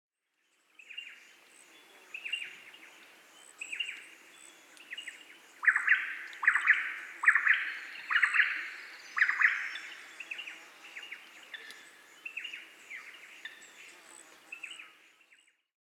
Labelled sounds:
White-eared Honeyeater (Nesoptilotis leucotis)
- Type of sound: song
- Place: Dunn's Swamp, Wollemi National Park, New South Wales, Australia
- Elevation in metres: 650
- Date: 2020-06-30 08:00